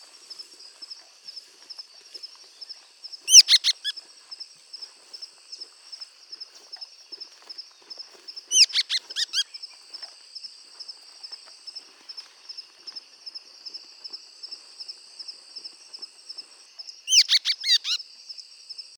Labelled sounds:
Bar-winged Weaver (Ploceus angolensis)
- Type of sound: song